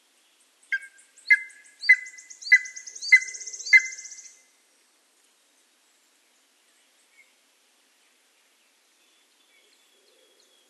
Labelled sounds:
Greater Spotted Eagle (Clanga clanga)
- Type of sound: call